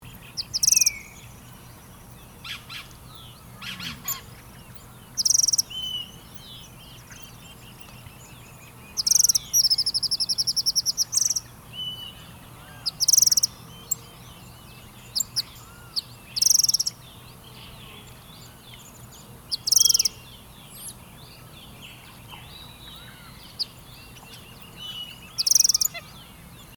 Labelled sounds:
White-throated Kingbird (Tyrannus albogularis)
- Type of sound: dawn song, song
- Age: adult
- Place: Pousada Piuval, Poconé, Mato Grosso, Brazil
- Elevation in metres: 120
- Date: 2023-09-21 05:30
- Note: About 5m away on edge of pastureland